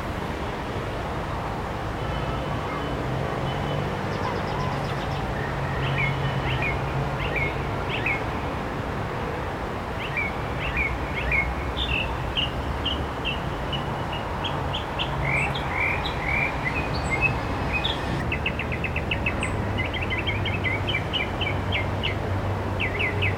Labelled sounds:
Northern Mockingbird (Mimus polyglottos)
- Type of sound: song